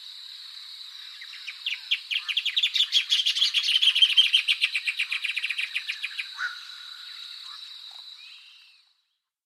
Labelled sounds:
Band-tailed Hornero (Furnarius figulus)
- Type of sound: call, song
- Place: Reserva Ecológica de Guapi Açu (REGUA), RJ, Brazil
- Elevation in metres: 30
- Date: 2015-09-06 07:00